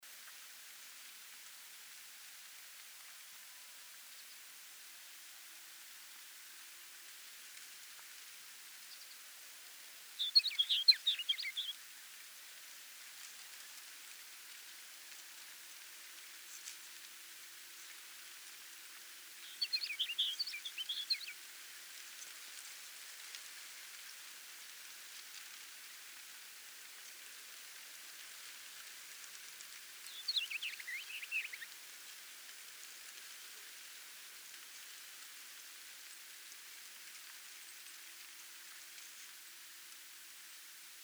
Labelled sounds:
White-crowned Wheatear (Oenanthe leucopyga)
- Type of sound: song
- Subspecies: leucopyga
- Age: adult
- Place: Lac Yasmina (grounds of Hotel Yasmina), Morocco
- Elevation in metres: 750
- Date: 2022-12-08 11:53